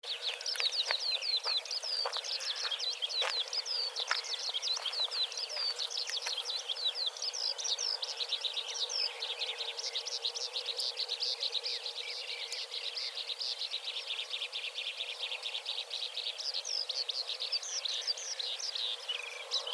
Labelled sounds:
Oriental Skylark (Alauda gulgula)
- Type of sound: song
- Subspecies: inconspicua
- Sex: male
- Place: Jizzakh District, Jizzakh Province, Uzbekistan
- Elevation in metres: 300
- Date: 2014-05-07 05:00